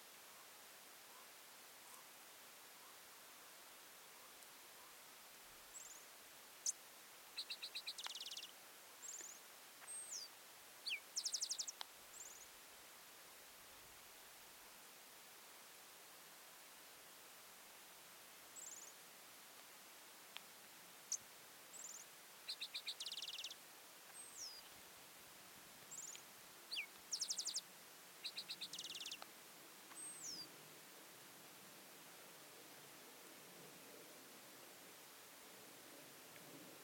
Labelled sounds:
Spotted Towhee (Pipilo maculatus)